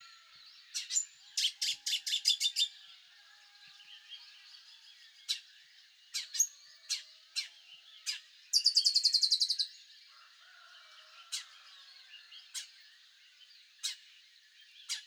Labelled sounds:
White-throated Towhee (Melozone albicollis)
- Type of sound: song
- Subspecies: albicollis
- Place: Oaxaca, San Augustin Etla, terreno de Golf, Mexico
- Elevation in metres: 1700
- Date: 2021-05-07 06:30